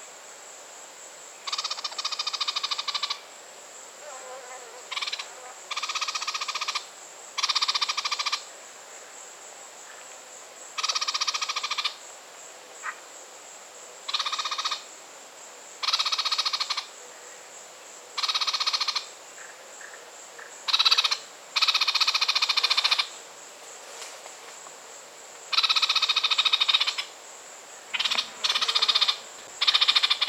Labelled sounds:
Fischer's Greenbul (Phyllastrephus fischeri)
- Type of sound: call